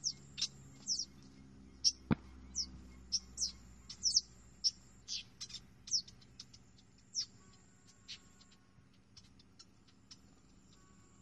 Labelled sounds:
Black-headed Weaver (Ploceus melanocephalus)